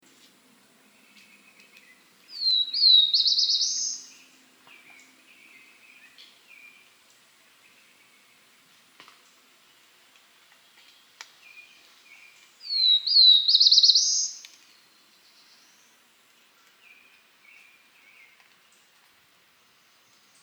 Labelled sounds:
Black-throated Blue Warbler (Setophaga caerulescens)
- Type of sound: song
- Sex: male
- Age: adult
- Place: Miller State Park (near Peterborough), Hillsborough County, New Hampshire, United States
- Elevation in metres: 460
- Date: 2020-07-02 10:30